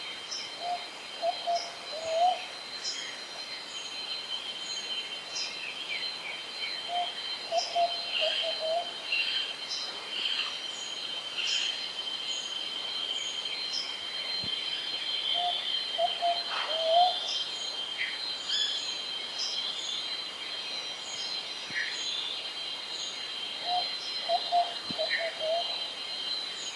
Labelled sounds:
Short-billed Pigeon (Patagioenas nigrirostris)
- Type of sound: song
- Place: Parque Nacional Cerro Azul Meámbar, Honduras
- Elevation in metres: 1600
- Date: 2014-04-02 05:30